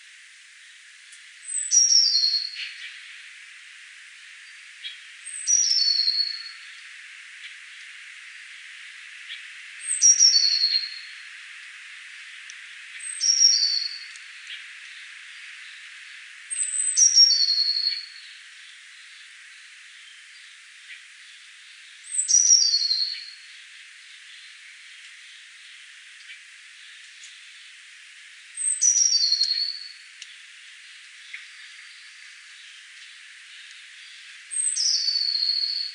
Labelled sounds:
Eurasian Blue Tit (Cyanistes caeruleus)
- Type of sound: song